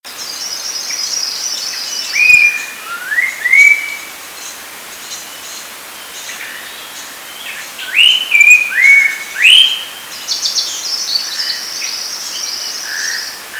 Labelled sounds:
Moreau's Sunbird (Cinnyris moreaui)
- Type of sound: song
- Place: Ndundulu, Udzungwa Mts, Iringa Region, Tanzania
- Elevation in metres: 1720
- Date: 1991-08-05 06:42
- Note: Listen for the two series of fast "serin-like" song at the very begining and at the very end